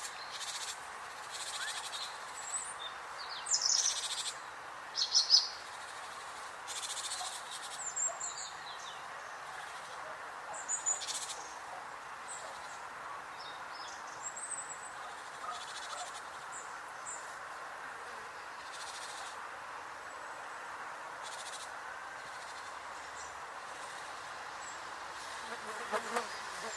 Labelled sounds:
European Robin (Erithacus rubecula)